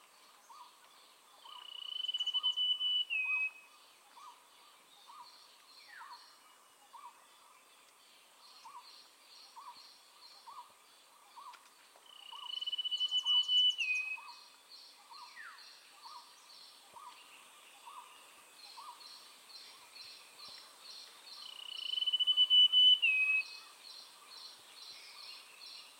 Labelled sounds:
Dark-backed Sibia (Heterophasia melanoleuca)
- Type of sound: song
- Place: Doi Lang, Fang District, Chiang Mai, Thailand
- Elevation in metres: 1600
- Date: 2020-02-25 08:30